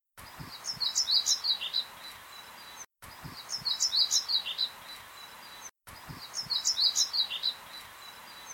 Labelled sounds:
European Pied Flycatcher (Ficedula hypoleuca)
- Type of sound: song
- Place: Hilversum, Hilversum, Noord-Holland, Netherlands
- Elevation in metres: 10
- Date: 2012-04-18 13:35
- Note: 3x repeated sequence